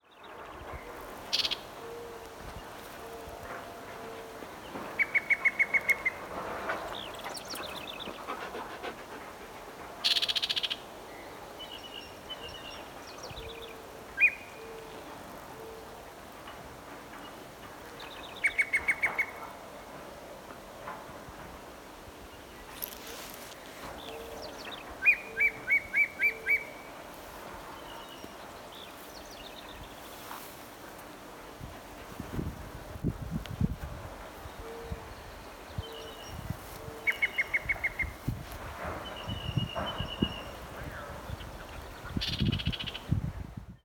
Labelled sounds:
Yellow-breasted Chat (Icteria virens)
- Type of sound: song
- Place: Walden Ponds, Boulder County, Colorado, United States
- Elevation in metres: 1600
- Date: 2020-05-13 10:40